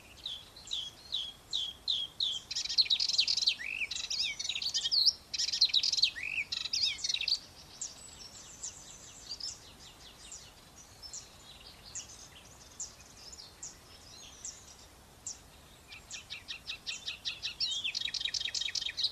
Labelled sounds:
Melodious Warbler (Hippolais polyglotta)